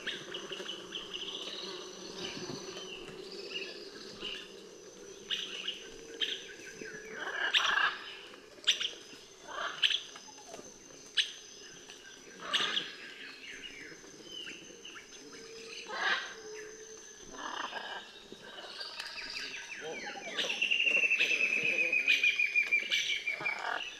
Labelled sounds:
Blue-and-yellow Macaw (Ara ararauna)
- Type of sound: call